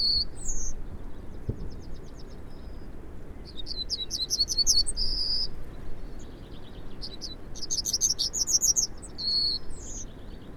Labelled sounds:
Yellowhammer (Emberiza citrinella)
- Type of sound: song